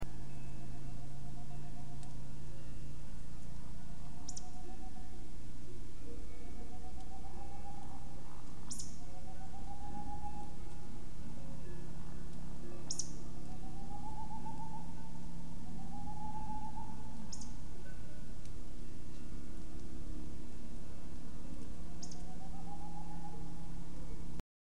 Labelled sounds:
Eurasian Woodcock (Scolopax rusticola)
- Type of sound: song
- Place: Les Ponts-de-Martel, Le Locle, Neuchâtel, Switzerland
- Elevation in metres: 1200
- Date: 2017-05-23 04:30